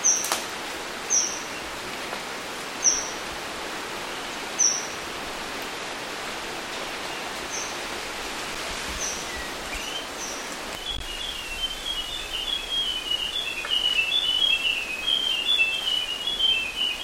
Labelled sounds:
Matinan Blue Flycatcher (Cyornis sanfordi)
- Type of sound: song